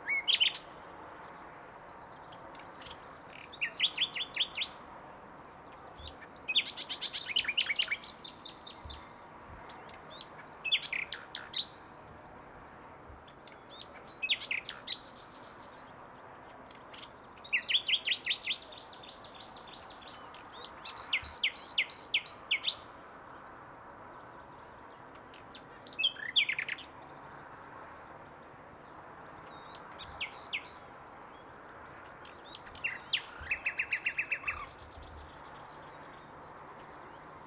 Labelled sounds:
Common Nightingale (Luscinia megarhynchos)
- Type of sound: song